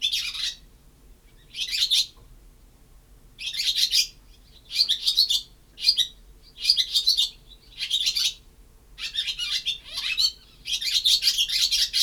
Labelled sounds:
Barn Swallow (Hirundo rustica)
- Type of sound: call